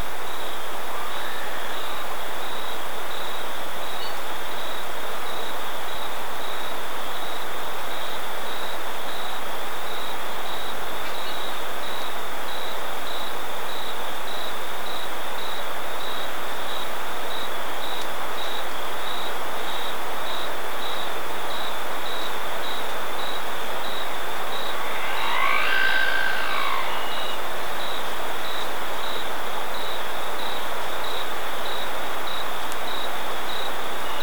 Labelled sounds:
Wattled Guan (Aburria aburri)
- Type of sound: song